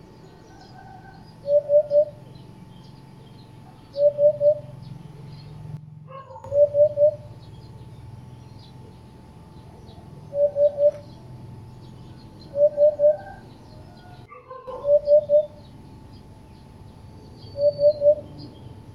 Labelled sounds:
Eurasian Hoopoe (Upupa epops)
- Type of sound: song